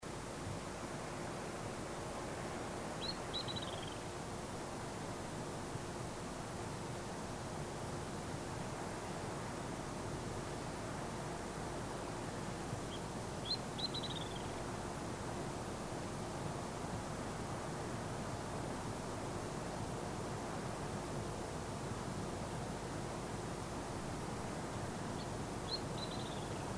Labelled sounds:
Line-cheeked Spinetail (Cranioleuca antisiensis)
- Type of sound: song
- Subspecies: zaratensis
- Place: Lima: near Pueblo Quichas north of Oyón, Peru
- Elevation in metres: 3980
- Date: 1987-02-25
- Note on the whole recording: Ref. tape 2A 29-39